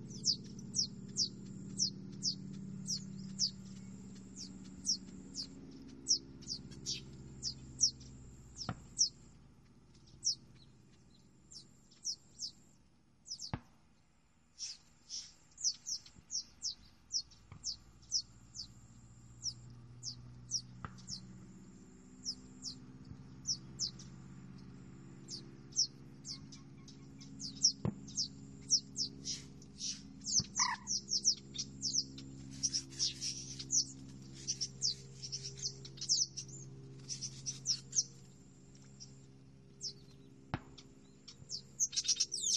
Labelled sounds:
Black-headed Weaver (Ploceus melanocephalus)